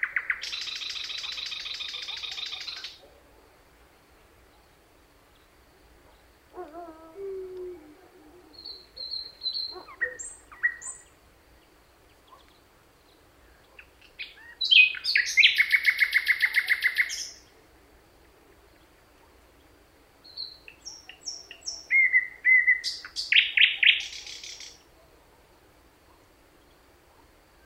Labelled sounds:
Common Nightingale (Luscinia megarhynchos)
- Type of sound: song